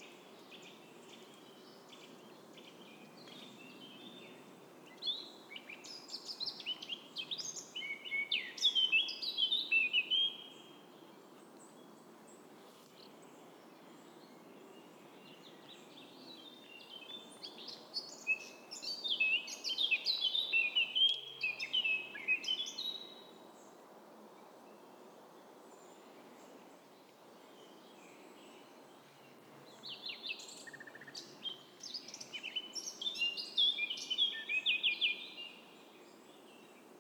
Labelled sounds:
Eurasian Blackcap (Sylvia atricapilla)